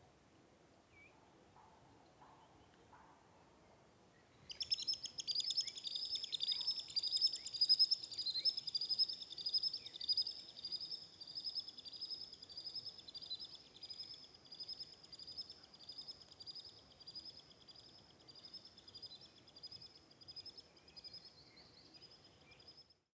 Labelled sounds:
Common Sandpiper (Actitis hypoleucos)
- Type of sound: song